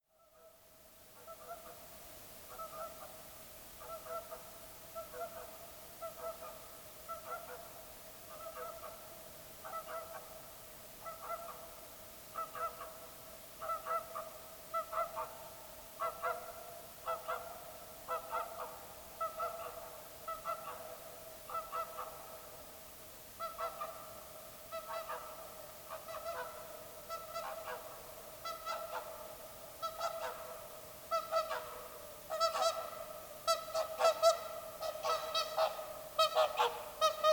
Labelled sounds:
Whooper Swan (Cygnus cygnus)
- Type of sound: call, flight call
- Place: Gmina Jedwabno (near Rekownica), Powiat szczycieński, Warmińsko-Mazurskie, Poland
- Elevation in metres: 130
- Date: 2021-02-21 21:00
- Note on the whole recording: Forest wetland. Autonomous recorder